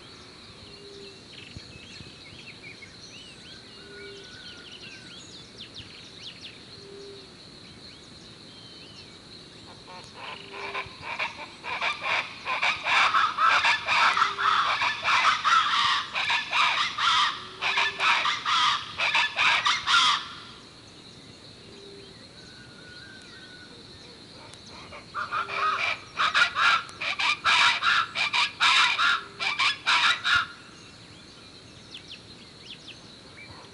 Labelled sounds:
Rufous-headed Chachalaca (Ortalis erythroptera)
- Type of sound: song